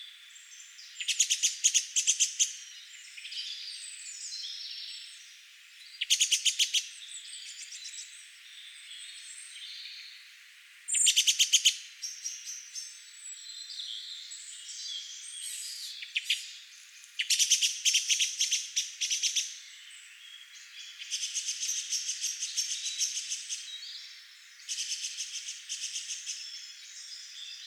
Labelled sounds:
Common Blackbird (Turdus merula)
- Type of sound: call
- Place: Fontaine-le-Comte, Vienne, Nouvelle-Aquitaine, France
- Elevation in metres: 140
- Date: 2020-02-15 18:27